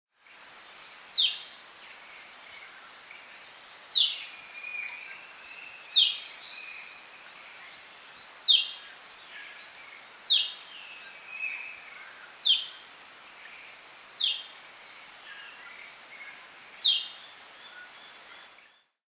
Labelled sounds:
Yellow-throated White-eye (Zosterops metcalfii)
- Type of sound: Call
- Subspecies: exiguus
- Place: Near Tohei, Kunua District, Autonomous Region of Bougainville, Papua New Guinea
- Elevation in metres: 300
- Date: 2019-10-20 07:00